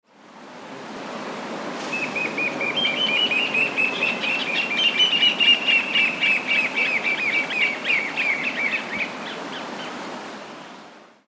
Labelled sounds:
Pacific Hornero (Furnarius cinnamomeus)
- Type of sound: song
- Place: Hoya de Loja - Área Urbana, Ecuador
- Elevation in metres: 2100
- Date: 2015-08-27 06:15